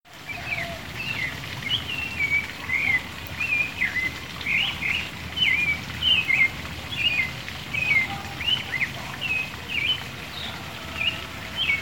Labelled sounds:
Black-billed Thrush (Turdus ignobilis)
- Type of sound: dawn song
- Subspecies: ignobilis
- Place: Medellin, Antioquia, Colombia
- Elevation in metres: 1600
- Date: 2018-05-20 05:20